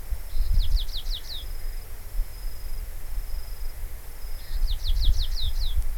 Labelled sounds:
Stripe-tailed Yellow Finch (Sicalis citrina)
- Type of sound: song
- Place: Parque Nacional Serra da Canastra, São Roque de Minas, MG, Brazil
- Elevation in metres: 1100
- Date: 2017-01-07 05:00
- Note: Recorder: Songmeter SM2+ / Microphone: SMX-II / Amplified by factor 8.0 with Raven Pro 1.6 software. Data used in the recorder's undergraduate thesis. Universidade Federal do Rio Grande do Norte, Brazil Part of the sound collection of the Laboratory of Bioacoustics (LaB), UFRN, Brazil